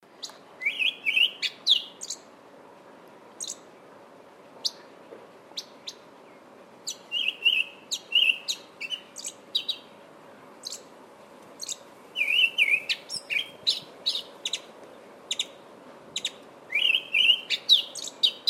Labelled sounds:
Olive Thrush (Turdus olivaceus)
- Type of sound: song
- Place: Grahamstown, Western District, Eastern Cape, South Africa
- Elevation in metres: 600
- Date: 2017-08-21 18:30
- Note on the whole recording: Bird heard calling from a large tree at dusk in late winter